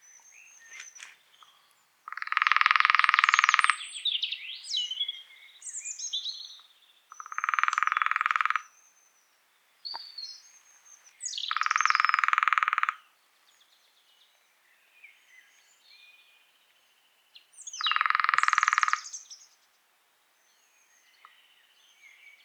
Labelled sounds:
Lesser Spotted Woodpecker (Dryobates minor)